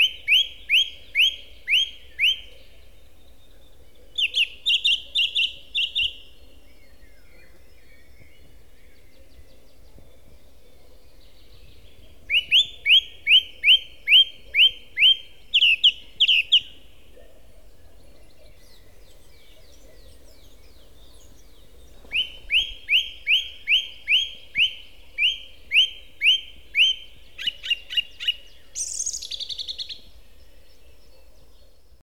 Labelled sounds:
Song Thrush (Turdus philomelos)
- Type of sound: song